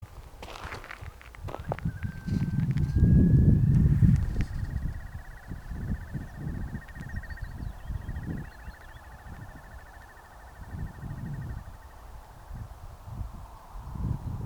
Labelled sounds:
Eurasian Whimbrel (Numenius phaeopus)
- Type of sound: song
- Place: Surgutsky District, Khanty-Mansiyskiy avtonomnyy okrug, Russian Federation
- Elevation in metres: 100
- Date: 2018-06-02 18:30